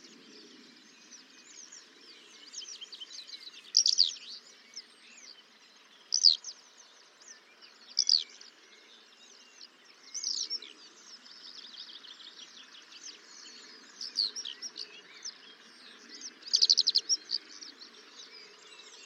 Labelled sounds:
Eurasian Skylark (Alauda arvensis)